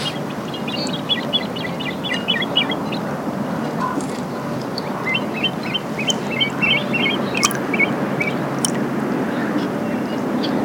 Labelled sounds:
Western Grebe (Aechmophorus occidentalis)
- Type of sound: call
- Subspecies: occidentalis
- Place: Wofford Heights, Kern County, California, United States
- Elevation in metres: 800
- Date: 2017-09-14 18:00